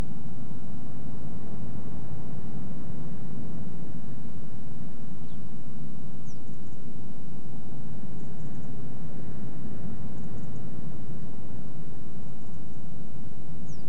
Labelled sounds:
Eurasian Skylark (Alauda arvensis)
- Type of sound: flight call
- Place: Carne, Wexford, County Wexford, Ireland
- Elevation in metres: 0
- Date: 2022-10-07 07:30